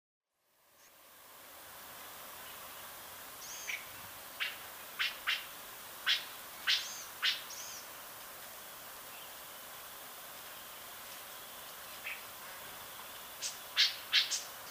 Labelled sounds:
Bewick's Wren (Thryomanes bewickii)
- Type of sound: call, song
- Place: Laguna Meadows Trail, Big Bend National Park, Brewster Co., Texas, United States
- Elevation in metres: 2000
- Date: 2011-06-22 12:31